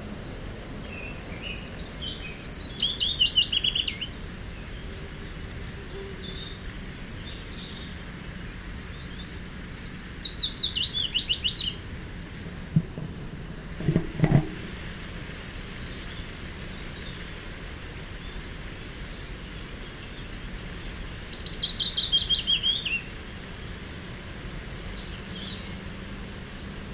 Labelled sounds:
Willow Warbler (Phylloscopus trochilus)
- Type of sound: song